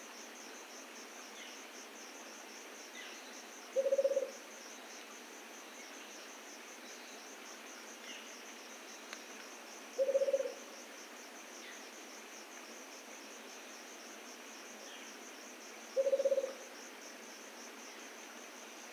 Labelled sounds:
Rufous-capped Motmot (Baryphthengus ruficapillus)
- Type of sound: song